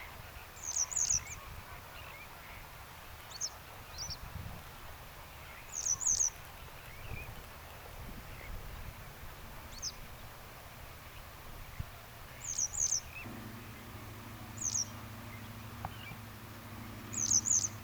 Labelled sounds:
Western Yellow Wagtail (Motacilla flava)
- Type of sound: call, flight call, song
- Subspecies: cinereocapilla
- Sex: male
- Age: adult
- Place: The Camargue, Bouches-du-Rhône, Provence-Alpes-Côte d'Azur, France
- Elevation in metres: 0
- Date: 2022-04-29 10:30